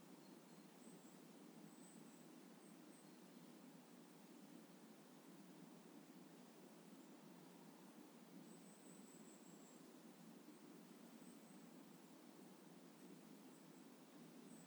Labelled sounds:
Goldcrest (Regulus regulus)
- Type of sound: call